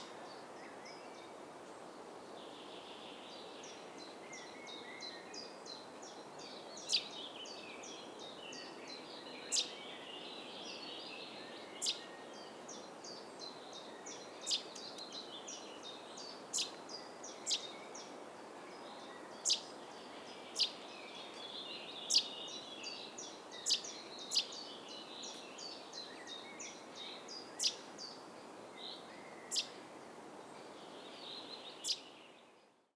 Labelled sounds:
Common Chaffinch (Fringilla coelebs)
- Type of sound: call